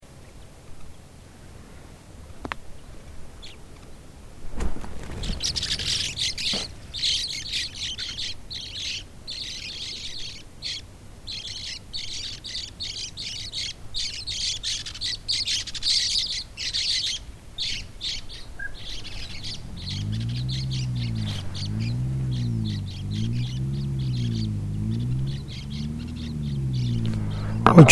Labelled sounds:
Mountain Parakeet (Psilopsiagon aurifrons)
- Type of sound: song
- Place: Abra Pampa, Cochinoca, Jujuy Province, Argentina
- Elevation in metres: 3500
- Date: 2013-01-19 12:00